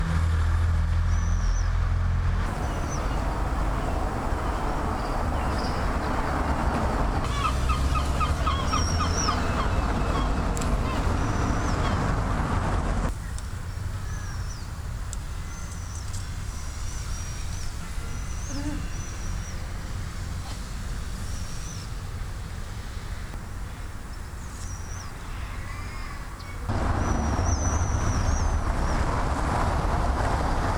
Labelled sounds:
Plain Swift (Apus unicolor)
- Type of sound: flight call
- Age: adult
- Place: Aldoar (near Porto), Porto District, Porto, Portugal
- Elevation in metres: 20
- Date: 2021-01-17 17:30